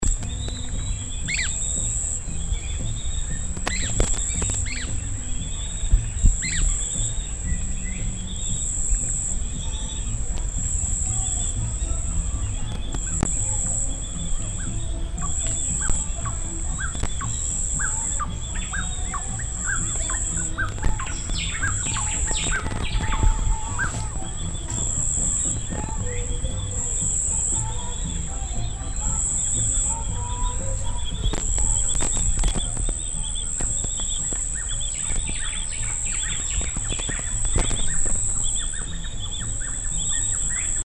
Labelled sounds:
Brown-crested Flycatcher (Myiarchus tyrannulus)
- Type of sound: song
- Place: Coloso, Sucre, Montes de Maria, Colombia
- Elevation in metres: 300
- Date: 2011-08-08 08:00